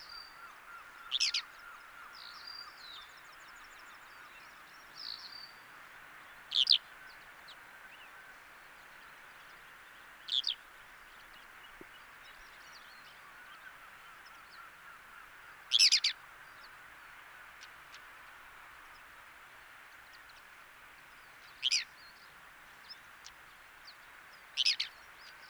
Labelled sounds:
Eurasian Skylark (Alauda arvensis)
- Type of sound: call